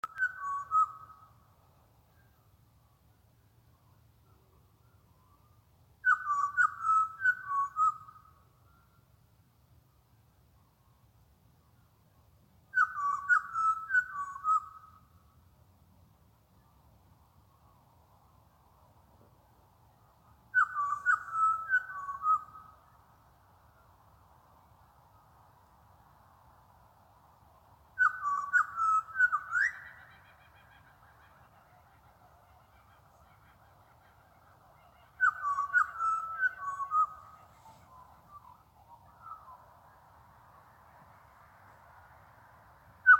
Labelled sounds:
Pied Butcherbird (Cracticus nigrogularis)
- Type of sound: call
- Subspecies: nigrogularis
- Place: Aspley, Brisbane City, Queensland, Australia
- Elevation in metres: 30
- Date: 2019-09-01 04:30
- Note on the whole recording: Recording not modified. Recorded at 4.38 am. This call began from at 4.19, when I awoke to it, and continued to sunrise at around 6.00; a small amount of variation occurs. Call given from a tree beside a streetlight, about 8 m up. Two other solitary birds can be heard making same call, each about 500 m away from the other, one to the east and one to the west